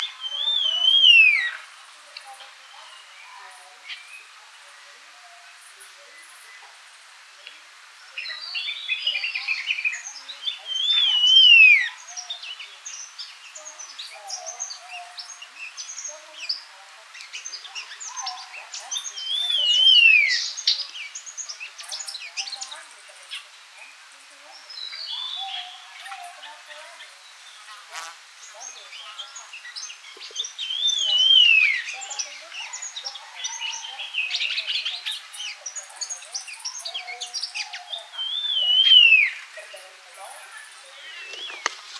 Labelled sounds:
Sunda Bush Warbler (Horornis vulcanius)
- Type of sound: song
- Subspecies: vulcanius
- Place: Pasirjambu, Bandung Regency, West Java, Indonesia
- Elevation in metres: 2200
- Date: 2023-10-04 09:00
- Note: The weird cuckoo/pigeon-like bird calling just above 1kHz is from the speaker played by the park management. High-pass filter at 1200hz 12dB, low pass filter 8000 hz 12 dB, noise reduction 4dB, normalized to -3db